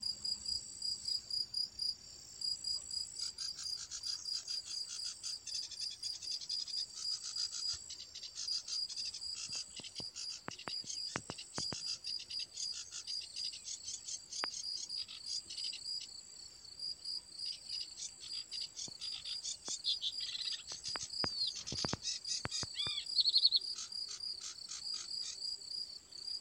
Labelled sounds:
Sedge Warbler (Acrocephalus schoenobaenus)
- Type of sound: song
- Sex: male
- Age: adult
- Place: Zoljani, Općina Oprisavci, Brodsko-posavska županija, Croatia
- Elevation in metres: 80
- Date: 2020-05-23 17:00